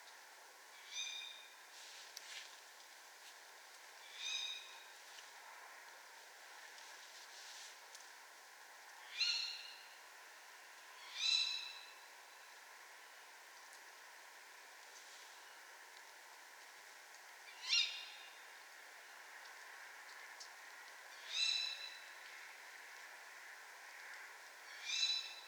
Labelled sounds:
Tawny Owl (Strix aluco)
- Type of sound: call
- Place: Fontenay-Saint-Père, Yvelines, Île-de-France, France
- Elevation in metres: 90
- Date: 2020-03-14 20:30